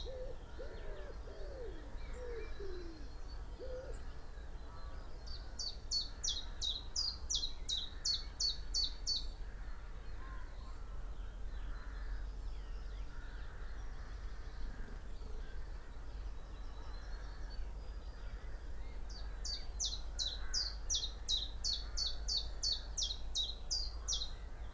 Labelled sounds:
Carrion Crow (Corvus corone)